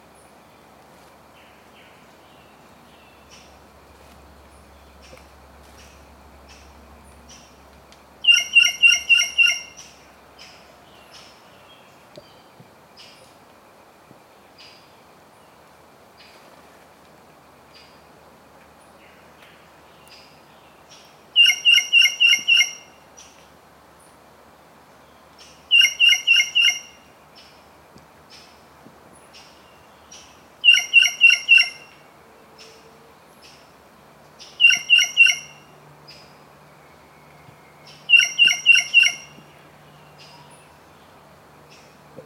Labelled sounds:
Green Jay (Cyanocorax luxuosus)
- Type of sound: call, song
- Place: Xalapa Enríquez, Xalapa, Veracruz, Mexico
- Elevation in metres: 1400
- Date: 2016-04-04 09:30
- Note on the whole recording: HAYA052776Cyanocorax_yncas